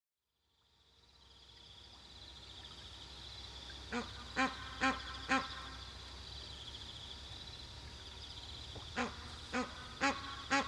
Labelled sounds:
Egyptian Goose (Alopochen aegyptiaca)
- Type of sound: call
- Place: Limpopo River, Botswana
- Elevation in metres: 550
- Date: 2023-09-04 22:30